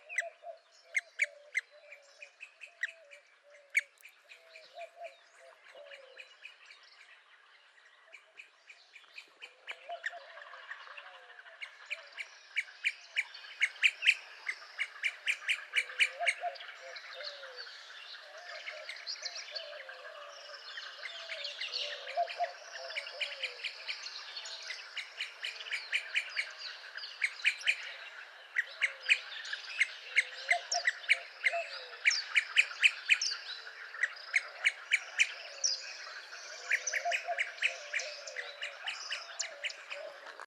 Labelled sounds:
Brown-crested Flycatcher (Myiarchus tyrannulus)
- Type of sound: call